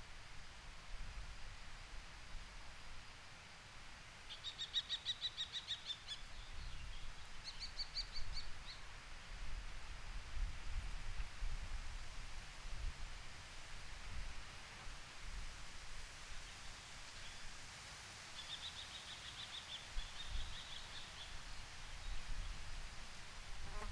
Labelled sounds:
Common Kestrel (Falco tinnunculus)